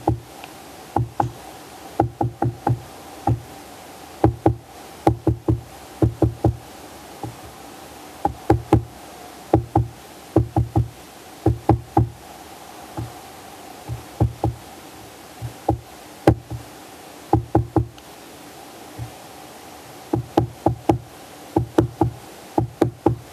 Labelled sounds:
Black Woodpecker (Dryocopus martius)
- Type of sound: drumming